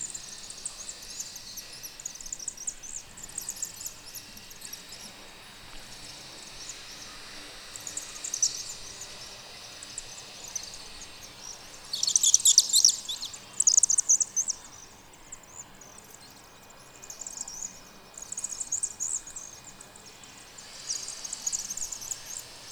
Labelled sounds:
Vaux's Swift (Chaetura vauxi)
- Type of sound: call